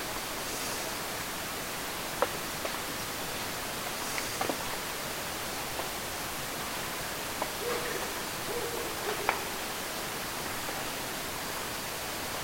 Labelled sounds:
African Wood Owl (Strix woodfordii)
- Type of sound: call